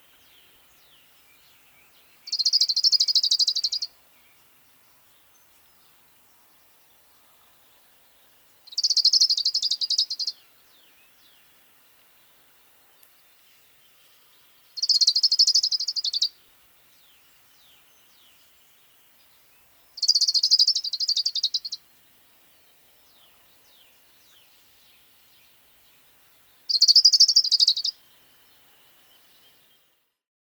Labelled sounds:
Orange-crowned Warbler (Leiothlypis celata)